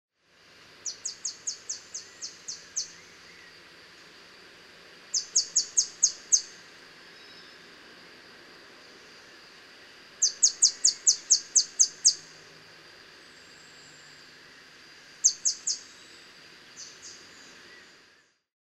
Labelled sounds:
Temminck's Sunbird (Aethopyga temminckii)
- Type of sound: call
- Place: Area around Rafflesia Centre, Crocker Range, Sabah, Borneo, Malaysia
- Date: 2017-02-02 10:00